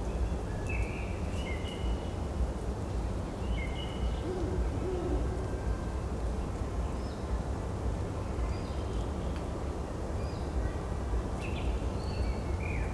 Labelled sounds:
Ural Owl (Strix uralensis)